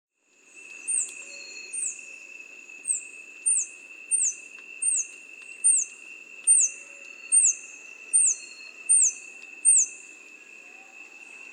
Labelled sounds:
Reddish Hermit (Phaethornis ruber)
- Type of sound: song
- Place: Mozeskreek area, W Suriname, Suriname
- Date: 2014-03-15 09:30